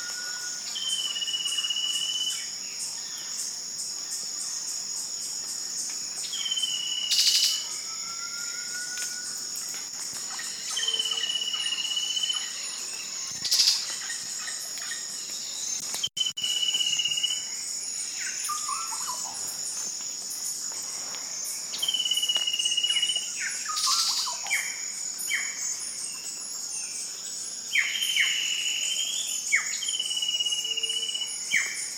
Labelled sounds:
Red-billed Scythebill (Campylorhamphus trochilirostris)